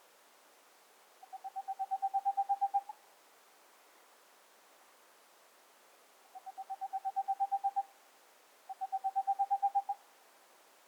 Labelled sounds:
Boreal Owl (Aegolius funereus)
- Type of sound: song